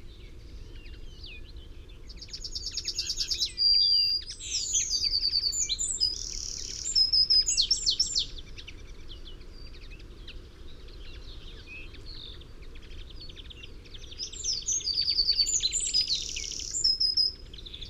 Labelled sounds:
Yellowhammer (Emberiza citrinella)
- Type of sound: song